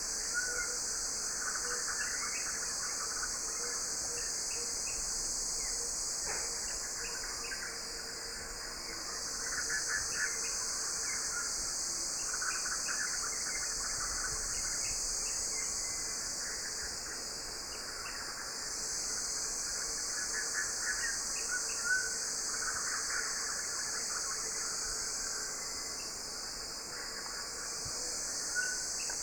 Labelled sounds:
Forest Batis (Batis mixta)
- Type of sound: call
- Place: Unguja Ukuu (western part of Jozani NP_rarely visited_includes birds from just outside the forest), Tanzania
- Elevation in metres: 35
- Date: 2021-02-02 06:52